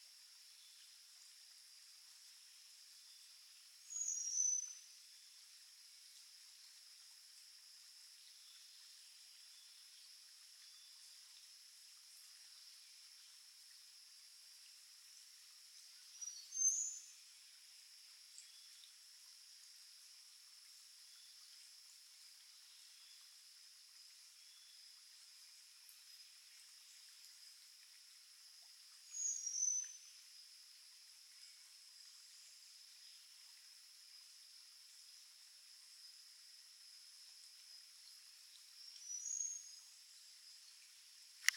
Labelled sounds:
Rufous-chested Flycatcher (Ficedula dumetoria)
- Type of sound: song